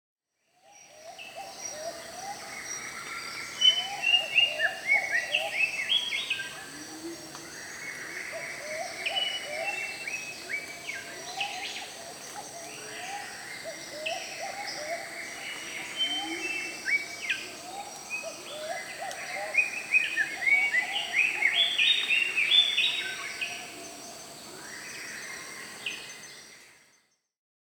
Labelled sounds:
Grey Whistler (Pachycephala simplex)
- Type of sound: song
- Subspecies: peninsulae
- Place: Julatten, Mareeba Shire, Queensland, Australia
- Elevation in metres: 440
- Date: 2020-01-15 08:30